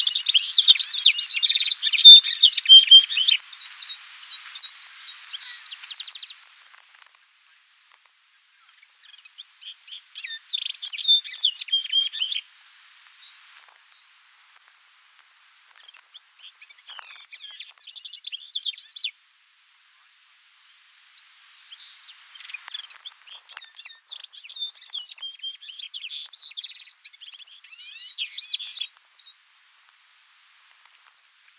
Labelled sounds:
Syrian Serin (Serinus syriacus)
- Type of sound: call
- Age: adult
- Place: Dana, Bsaira District, Tafilah Governorate, Jordan
- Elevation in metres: 1200
- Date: 2022-04-22 15:00
- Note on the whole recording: Calls from several individuals in pistachio tree